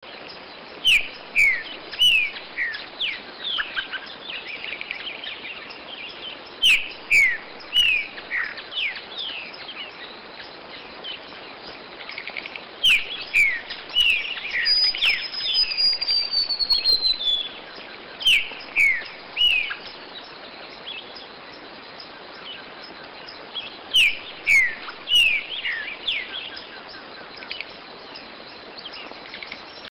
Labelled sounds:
Green-winged Saltator (Saltator similis)
- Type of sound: song
- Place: Fazenda Cerro Azul, Rio Negrinho, Santa Catarina, Brazil
- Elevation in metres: 960
- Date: 2007-10-08 05:37